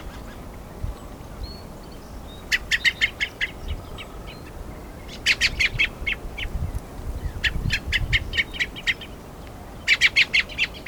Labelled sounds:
Dusky Thrush (Turdus eunomus)